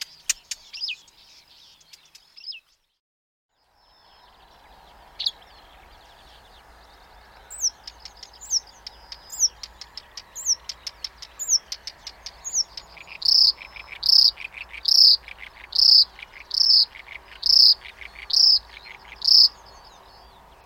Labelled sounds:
Blyth's Reed Warbler (Acrocephalus dumetorum)
- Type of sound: song